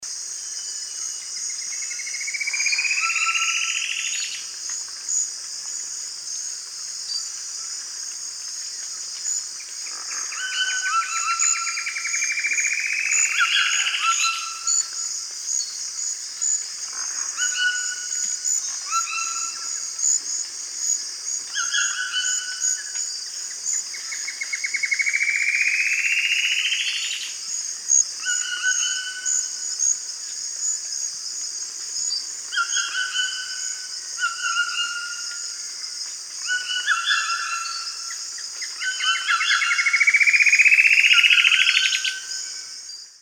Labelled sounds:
Striped Woodcreeper (Xiphorhynchus obsoletus)
- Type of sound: Song
- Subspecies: obsoletus
- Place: Cristalino Jungle Lodge, MT, Brazil
- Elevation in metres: 250
- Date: 2003-12-01 17:00
- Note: Seasonally flooded igapó forest